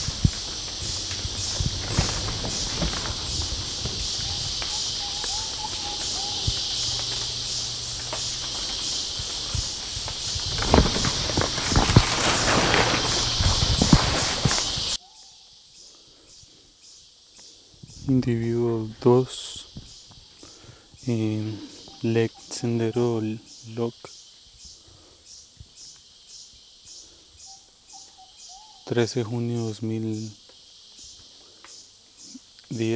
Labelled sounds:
Long-billed Hermit (Phaethornis longirostris)
- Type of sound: song